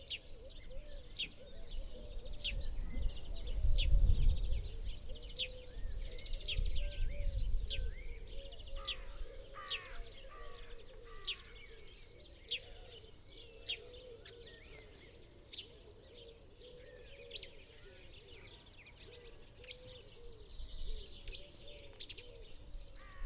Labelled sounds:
Eurasian Tree Sparrow (Passer montanus)
- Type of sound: call